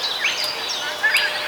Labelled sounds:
Spotted Crake (Porzana porzana)
- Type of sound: song
- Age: adult
- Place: Alter Flugplatz in Frankfurt-Bonames (near Frankfurt am Main), Darmstadt, Hessen, Germany
- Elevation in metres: 100
- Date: 2020-04-13 08:45